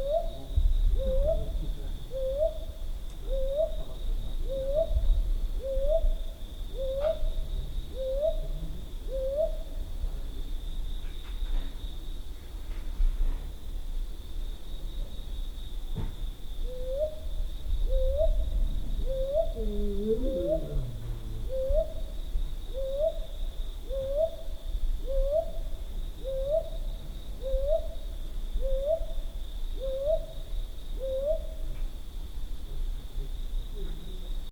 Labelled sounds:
Brown Hawk-Owl (Ninox scutulata)
- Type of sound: song